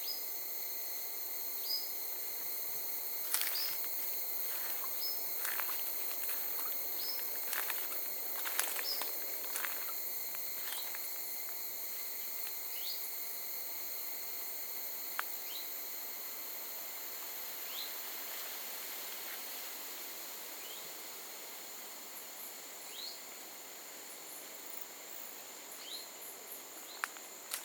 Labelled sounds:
Melanesian Whistler (Pachycephala chlorura)
- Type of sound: call